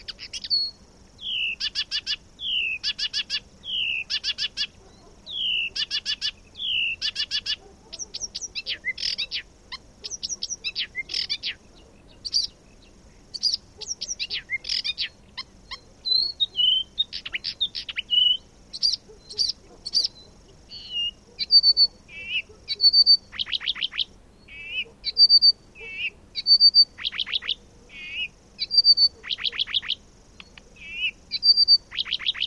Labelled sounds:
Blyth's Reed Warbler (Acrocephalus dumetorum)
- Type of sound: song